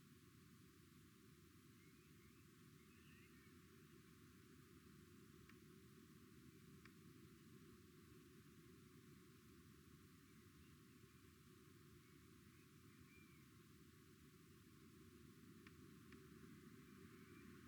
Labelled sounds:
Common Blackbird (Turdus merula)
- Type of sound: dawn song